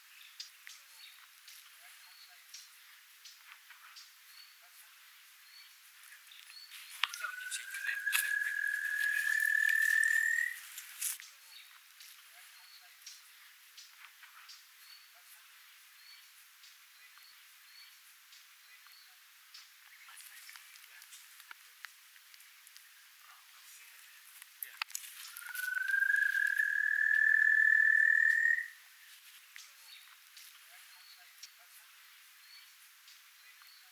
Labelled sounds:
Scaly-throated Honeyguide (Indicator variegatus)
- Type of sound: call